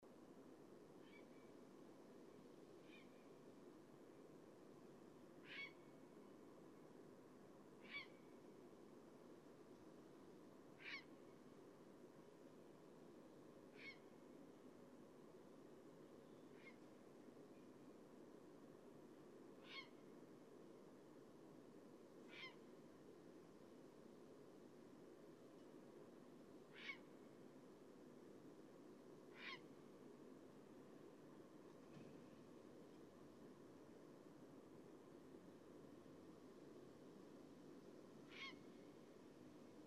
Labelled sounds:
Grey Heron (Ardea cinerea)
- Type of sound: nocturnal flight call
- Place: Gent, Oost-Vlaanderen, Vlaanderen, Belgium
- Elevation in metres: 10
- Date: 2020-04-14 23:30